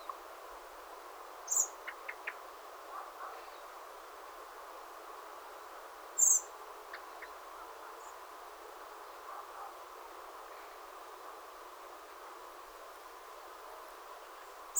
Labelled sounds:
Common Blackbird (Turdus merula)
- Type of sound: call